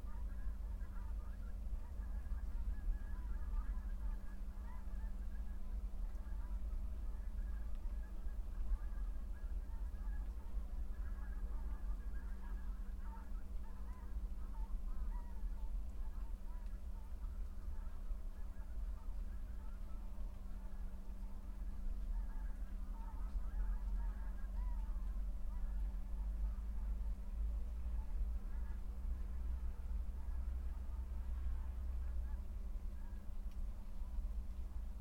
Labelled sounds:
Pink-footed Goose (Anser brachyrhynchus)
- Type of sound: nocturnal flight call